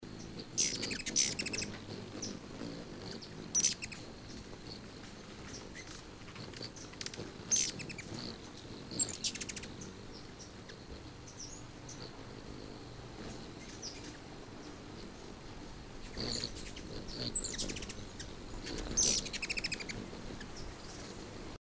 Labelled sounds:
Black-chinned Hummingbird (Archilochus alexandri)
- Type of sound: call
- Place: Portal, Arizona, United States
- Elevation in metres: 1400
- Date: 2012-08-27 18:19
- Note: interaction calls of two adult males